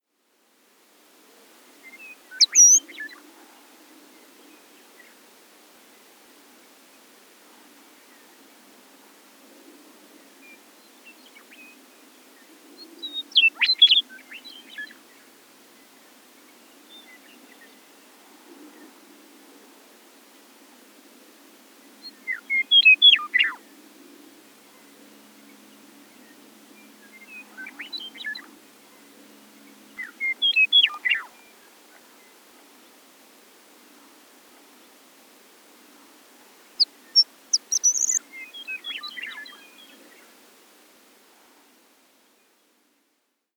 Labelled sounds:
Western Meadowlark (Sturnella neglecta)
- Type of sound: song
- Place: Carrizo Plain National Monument (near Santa Margarita), San Luis Obispo County, California, United States
- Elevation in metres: 600
- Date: 2019-02-24 8:40
- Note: Recorded in field on walk to Soda Lake. Bird on bush 3 feet off ground (Recorded with Marantz PMD 661, Sennheiser ME62, 24 inch Roché parabola)